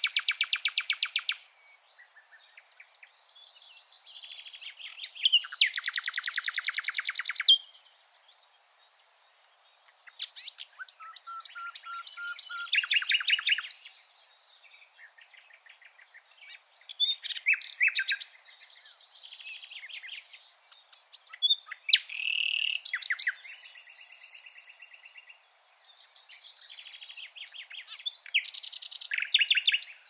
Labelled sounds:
Common Nightingale (Luscinia megarhynchos)
- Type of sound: song